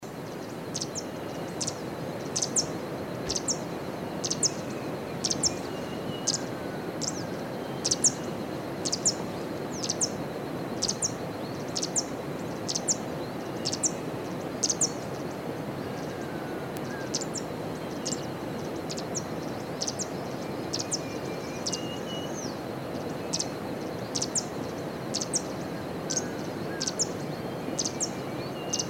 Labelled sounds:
Lesser Violetear (Colibri cyanotus)
- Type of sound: song
- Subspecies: cyanotus
- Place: Azuay: upper Yunguilla Valley, Ecuador
- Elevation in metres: 1750
- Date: 2013-03-09 07:30